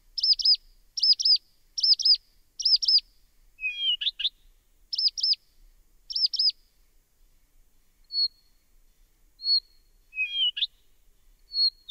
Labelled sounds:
Blyth's Reed Warbler (Acrocephalus dumetorum)
- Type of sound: song